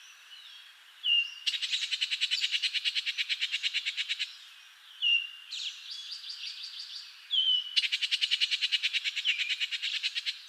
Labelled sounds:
Black-backed Oriole (Icterus abeillei)
- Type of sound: call